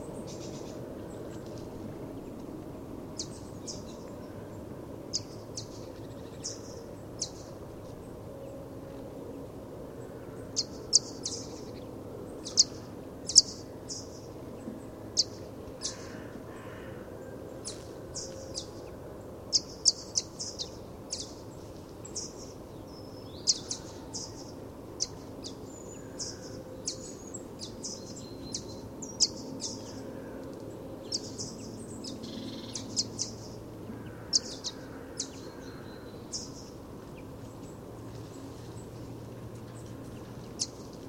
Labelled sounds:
Zitting Cisticola (Cisticola juncidis)
- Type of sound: call